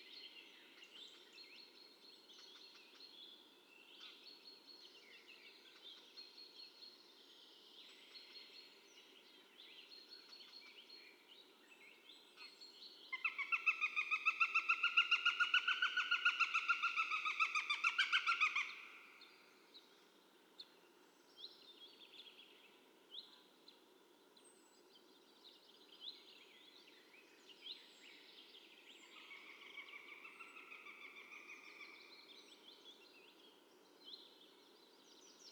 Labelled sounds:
Northern Goshawk (Accipiter gentilis)
- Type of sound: call